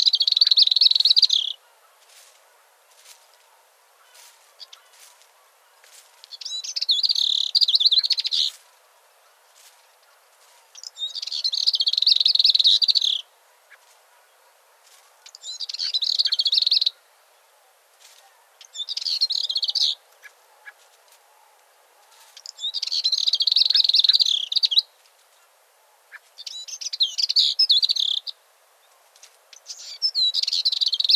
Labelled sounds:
Marmora's Warbler (Curruca sarda)
- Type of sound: song